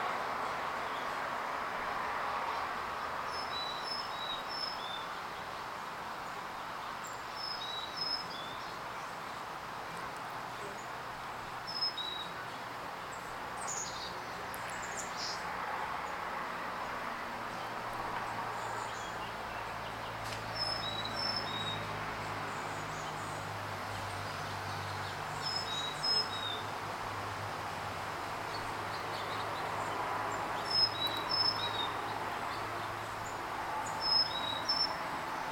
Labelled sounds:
Carolina Chickadee (Poecile carolinensis)